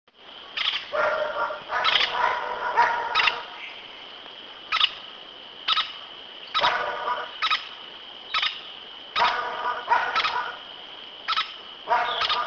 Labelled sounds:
Crimson-crested Woodpecker (Campephilus melanoleucos)
- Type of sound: song
- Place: Guarani de Goiás, Guarani de Goiás, Goiás, Brazil
- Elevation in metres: 607
- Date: 2014-08-20 18:00
- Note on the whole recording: Individual perched on a dead palm tree. Road near Terra Ronca cave entrance and Lapa stream